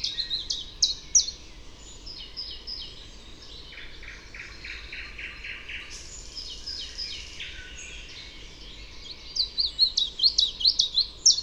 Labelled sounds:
Common Chiffchaff (Phylloscopus collybita)